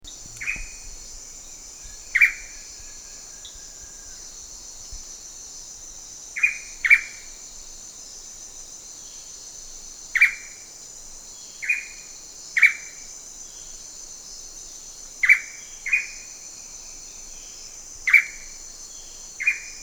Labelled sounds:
Black-faced Antthrush (Formicarius analis)
- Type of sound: alarm call
- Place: Pantiacolla, Peru
- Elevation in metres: 440
- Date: 2014-07-18 14:30
- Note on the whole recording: Alarm call from understory of terra firme